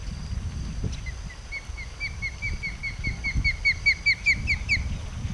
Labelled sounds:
Western Osprey (Pandion haliaetus)
- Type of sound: alarm call
- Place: Universidade Federal de Goiás, Goiânia., Brazil
- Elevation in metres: 750
- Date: 2016-05-15 06:30
- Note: Ave empoleirada em uma arvore em galhaças com seguimentos secos proxima ao lago . Habitualmente seu ponto de visualização para efetuar ataques ás suas presas ( peixes)